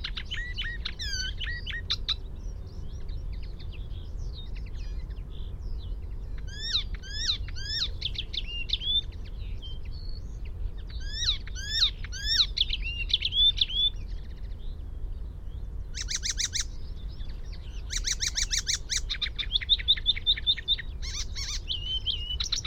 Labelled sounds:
Icterine Warbler (Hippolais icterina)
- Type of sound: song